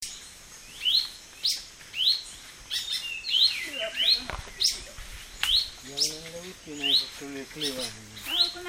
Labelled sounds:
Scarlet-rumped Tanager (Ramphocelus passerinii)
- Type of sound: song
- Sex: male
- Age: adult
- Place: Desembarcadero Wimpí, south of Krausirpi, Departamento de Gracias a Dios, Honduras
- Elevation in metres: 60
- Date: 2020-02-12 06:00